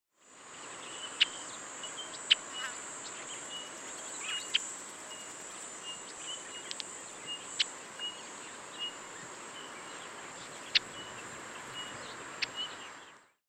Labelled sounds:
Pririt Batis (Batis pririt)
- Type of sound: call
- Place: Bushberg Guestfarm, Namibia
- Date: 2016-11-12 16:00
- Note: Call of female